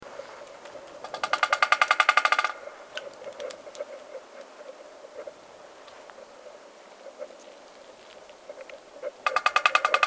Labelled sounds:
American Three-toed Woodpecker (Picoides dorsalis)
- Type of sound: call, drumming
- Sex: male
- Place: Grand Mesa National Forest Visitor Center, Delta County, Colorado, United States
- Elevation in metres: 3100
- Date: 2015-04-22 10:52
- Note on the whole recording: Response to playback of drumming. Possibly two birds on this track since there was a pair